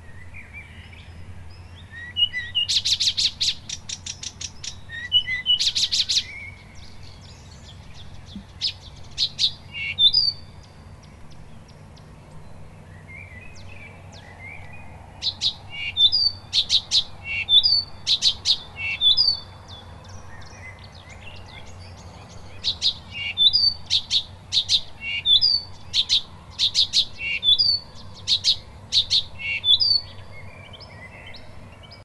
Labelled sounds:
Blyth's Reed Warbler (Acrocephalus dumetorum)
- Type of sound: song